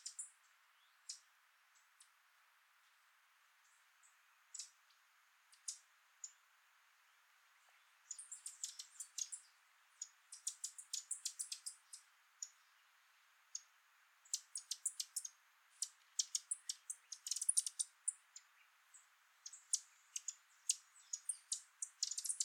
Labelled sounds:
Ashy-throated Bush Tanager (Chlorospingus canigularis)
- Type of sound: song